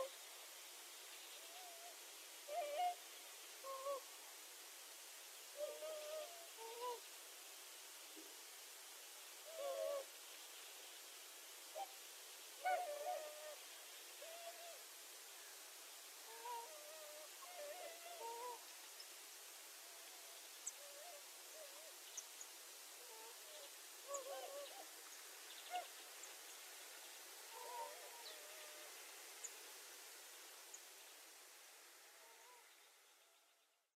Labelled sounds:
Tundra Swan (Cygnus columbianus)
- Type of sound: flight call